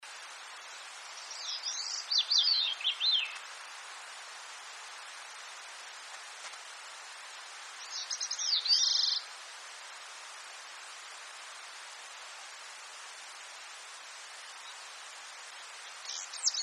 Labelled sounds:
Grey-cheeked Thrush (Catharus minimus)
- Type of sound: song
- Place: Hogan Creek - Station 3, Denali National Park, AK, United States
- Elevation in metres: 888
- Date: 2012-06-09 00:47